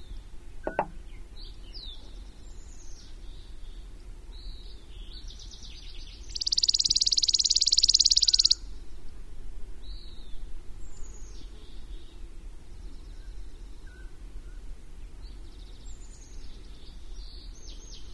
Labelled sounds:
Chipping Sparrow (Spizella passerina)
- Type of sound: song